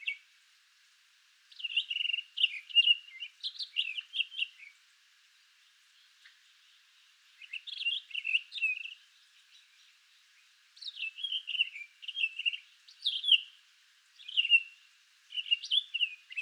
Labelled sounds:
Townsend's Solitaire (Myadestes townsendi)